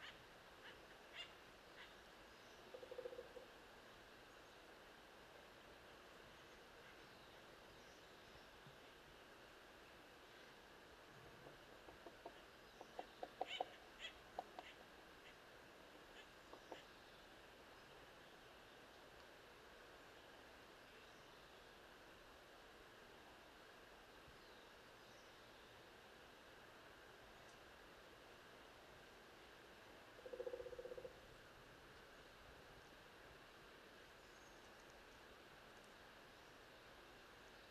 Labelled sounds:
Acorn Woodpecker (Melanerpes formicivorus)